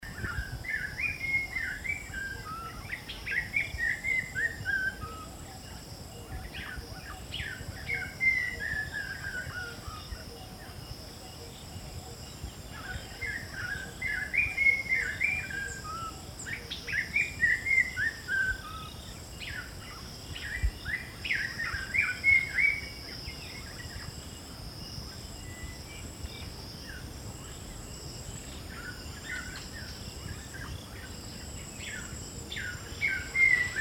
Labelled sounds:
Grey-headed Bristlebill (Bleda canicapillus)
- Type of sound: song
- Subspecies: morelorum
- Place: Gambia Abuko Nature Reserve, Gambia
- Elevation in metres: 15